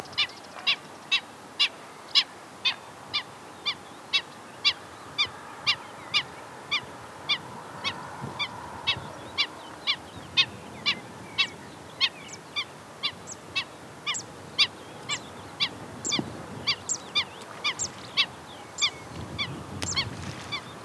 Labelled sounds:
Black-winged Stilt (Himantopus himantopus)
- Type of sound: call
- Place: Cabanas de Tavira (near Cabanas), Tavira, Faro, Portugal
- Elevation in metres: 0
- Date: 2019-05-28 20:22